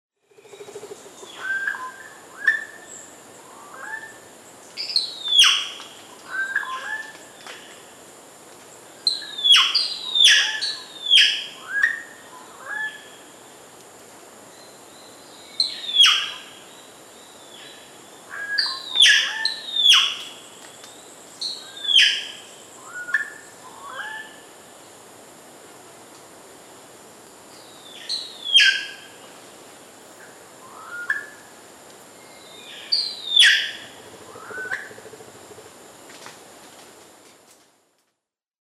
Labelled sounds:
Long-tailed Myna (Mino kreffti)
- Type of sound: call
- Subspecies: kreffti
- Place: Near Tohei, Kunua District, Autonomous Region of Bougainville, Papua New Guinea
- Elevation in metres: 295
- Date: 2019-10-18 10:30